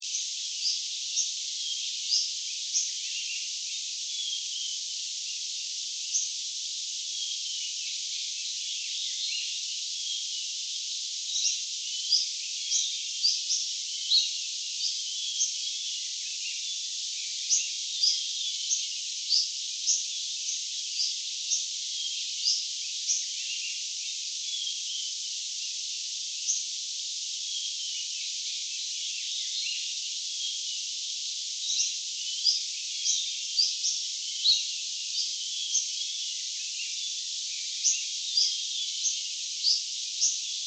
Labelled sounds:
White-tailed Crested Flycatcher (Elminia albonotata)
- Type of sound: song
- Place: Kimhandu Hill, Sinzine camp, Uluguru South F.R, Morogoro Region, Tanzania
- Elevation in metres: 1920
- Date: 1993-11-11 05:51